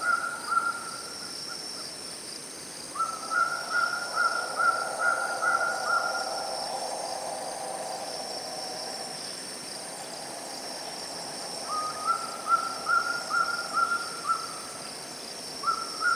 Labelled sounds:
Pale-vented Bush-hen (Amaurornis moluccana)
- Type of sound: song